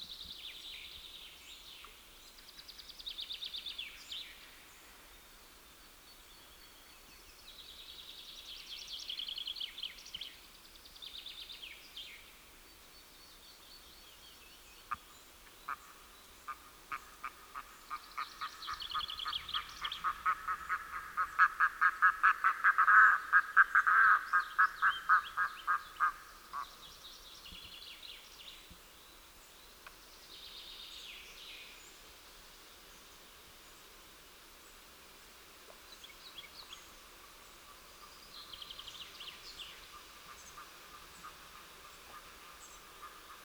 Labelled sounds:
Red-throated Loon (Gavia stellata)
- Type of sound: flight call